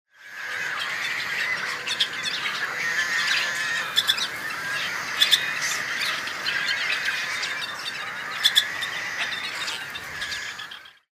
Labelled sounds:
Tricolored Blackbird (Agelaius tricolor)
- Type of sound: call
- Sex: male
- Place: Jacumba Hot Springs, pond and marsh, San Diego County, California, United States
- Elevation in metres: 850
- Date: 2015-04-27 08:41
- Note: double noted calls, in colony